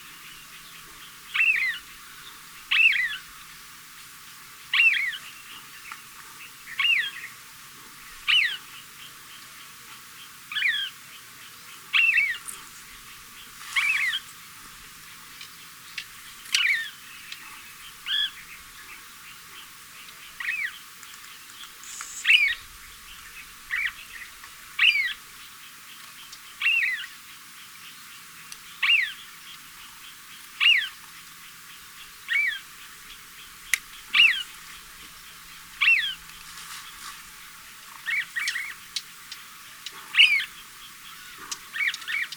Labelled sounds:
Grey Hypocolius (Hypocolius ampelinus)
- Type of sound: call